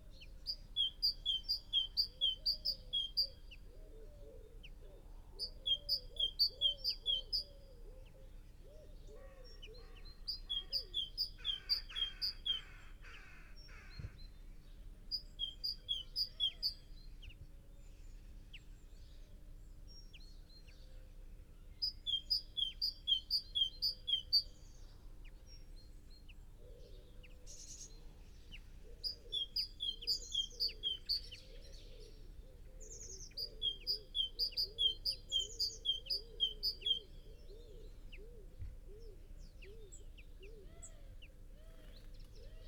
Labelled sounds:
Great Tit (Parus major)
- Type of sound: call